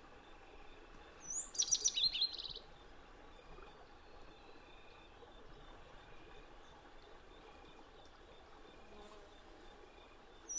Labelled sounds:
Oaxaca Sparrow (Aimophila notosticta)
- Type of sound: song